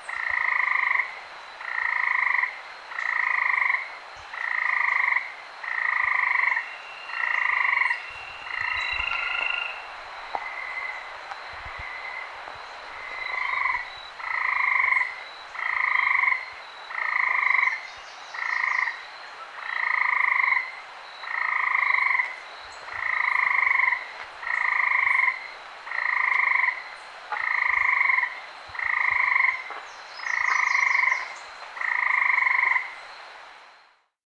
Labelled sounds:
Stiles's Tapaculo (Scytalopus stilesi)
- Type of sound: song